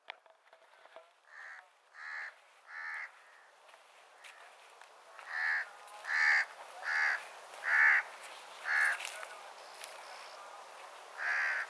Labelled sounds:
House Crow (Corvus splendens)
- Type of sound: call
- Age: adult
- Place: Kapurthala (near Mand Kirian), Jalandhar Division, Punjab, India
- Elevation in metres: 220
- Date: 2023-01-24 10:00